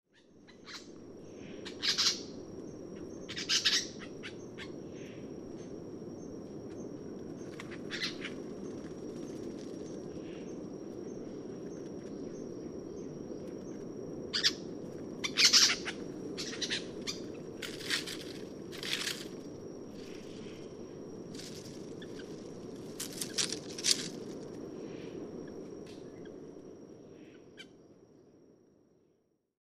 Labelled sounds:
Rarotonga Monarch (Pomarea dimidiata)
- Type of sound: call
- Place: Coastal Rainforest, Lake Te Roto area, Atiu, Cook Islands, New Zealand
- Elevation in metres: 20
- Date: 2012-08-01 08:18
- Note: Brown (= immature) bird foraging in dead coconut leaves hanging from a tree. Recording equipment: Telinga Pro 7 Stereo Dat Mic, Sound devices 702